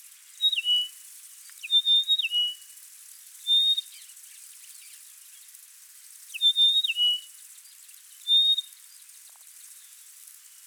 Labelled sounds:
Rosy-patched Bushshrike (Telophorus cruentus)
- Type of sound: duet, song
- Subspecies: hilgerti
- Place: Oryx Airstrip, Samburu National Reserve, Samburu County, Kenya
- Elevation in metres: 850
- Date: 2013-04-08 09:01